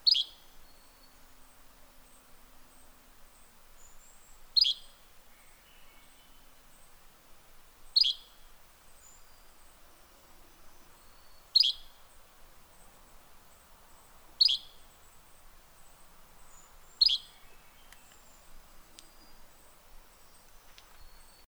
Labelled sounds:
Yellow-bellied Flycatcher (Empidonax flaviventris)
- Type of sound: song